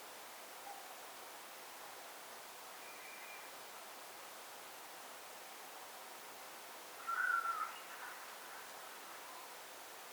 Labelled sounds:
Tawny Owl (Strix aluco)